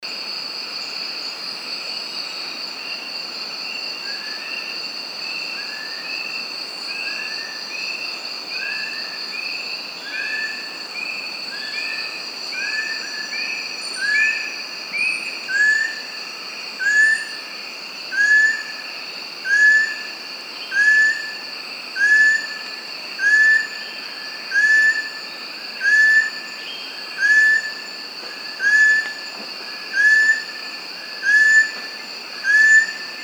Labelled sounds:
Rufous-collared Kingfisher (Actenoides concretus)
- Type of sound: song
- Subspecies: borneanus
- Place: Kubah National Park, nr Park HQ, Sarawak, Malaysia
- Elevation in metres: 180
- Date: 2014-02-16 06:30
- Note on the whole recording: Bird calling as it got light